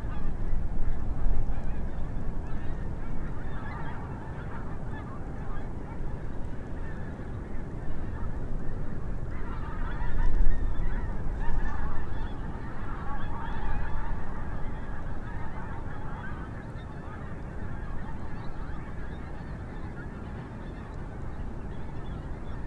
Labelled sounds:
Pink-footed Goose (Anser brachyrhynchus)